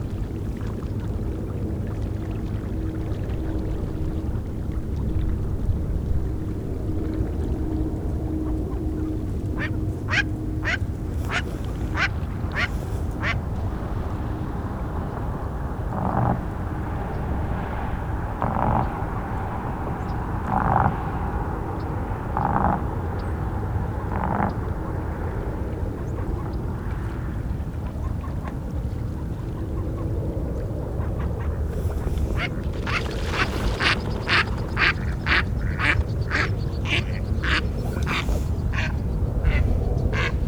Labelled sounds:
American Black Duck (Anas rubripes)
- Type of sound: call